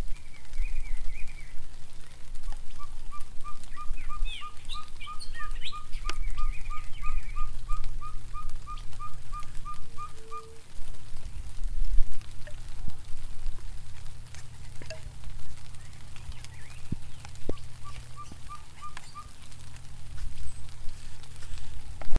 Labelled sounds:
Ferruginous Pygmy Owl (Glaucidium brasilianum)
- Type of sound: song